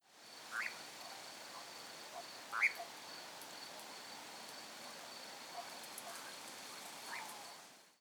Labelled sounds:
European Nightjar (Caprimulgus europaeus)
- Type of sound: flight call
- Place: Varen, Tarn-et-Garonne, Occitanie, France
- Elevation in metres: 240
- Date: 2020-05-18 23:10